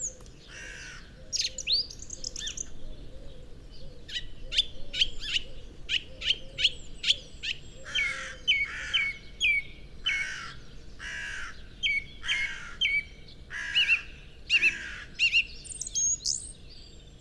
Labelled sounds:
Song Thrush (Turdus philomelos)
- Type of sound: song